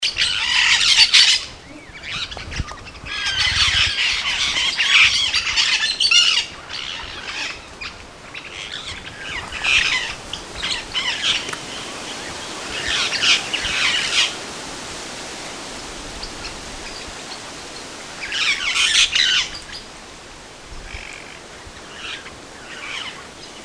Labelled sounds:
White-fronted Amazon (Amazona albifrons)
- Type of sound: call
- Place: Finca Cañas Castilla, La Cruz, Guanacaste, Costa Rica
- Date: 2010-11-08 6:54